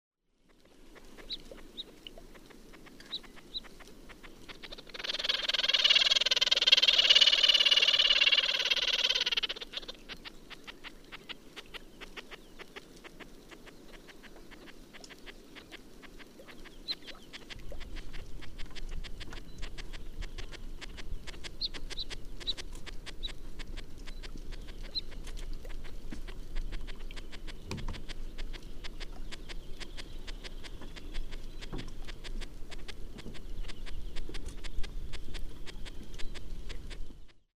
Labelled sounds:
Madagascar Grebe (Tachybaptus pelzelnii)
- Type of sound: call, song
- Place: Bemanevika, Mahajanga, Madagascar
- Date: 2012-10-06 08:00